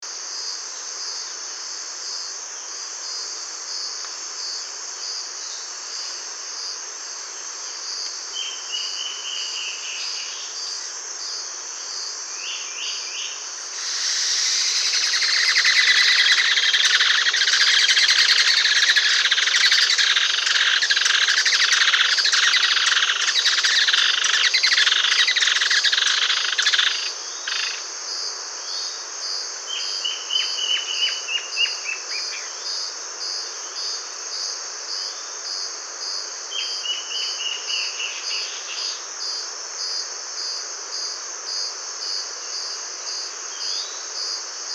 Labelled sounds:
Plain Softtail (Thripophaga fusciceps)
- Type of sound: group rattle
- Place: Amazonia Lodge, Manu, Madre de Dios, Peru
- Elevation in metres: 480
- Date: 2018-05-27 07:58